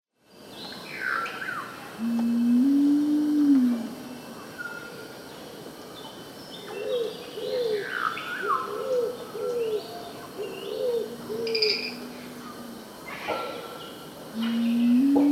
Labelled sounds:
Red-knobbed Imperial Pigeon (Ducula rubricera)
- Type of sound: call
- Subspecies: rufigula
- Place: Kaitare'ei, Kunua District, Autonomous Region of Bougainville, Papua New Guinea
- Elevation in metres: 700
- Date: 2019-10-22 15:20